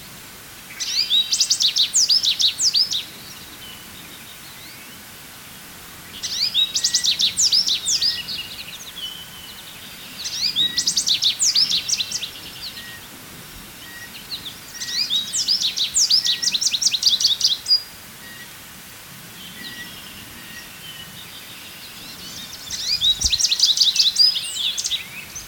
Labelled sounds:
American Goldfinch (Spinus tristis)
- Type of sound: song